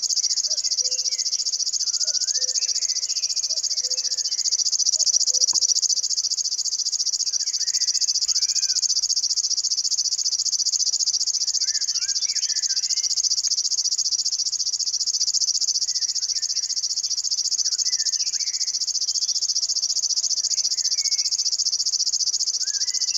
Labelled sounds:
River Warbler (Locustella fluviatilis)
- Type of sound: song